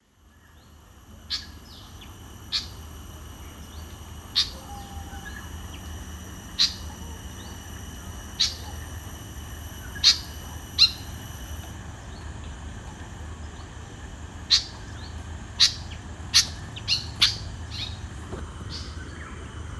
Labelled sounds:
Malaysian Pied Fantail (Rhipidura javanica)
- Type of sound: call
- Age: adult
- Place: Singapore
- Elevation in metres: 50
- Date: 2021-02-12 09:00